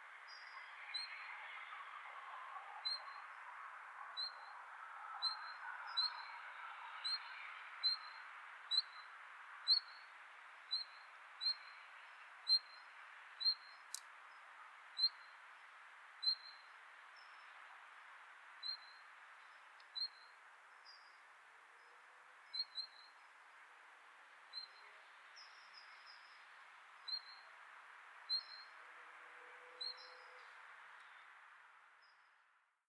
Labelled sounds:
Common Chiffchaff (Phylloscopus collybita)
- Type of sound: call